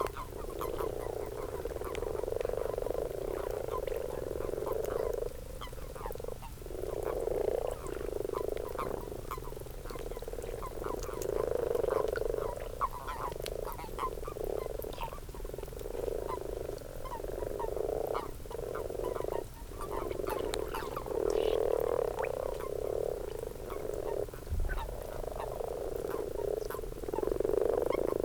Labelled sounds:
Common Frog (Rana temporaria)
- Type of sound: advertisement call